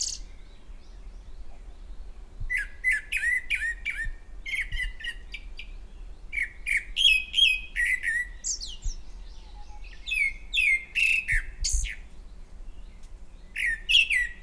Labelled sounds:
Grey-backed Thrush (Turdus hortulorum)
- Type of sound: song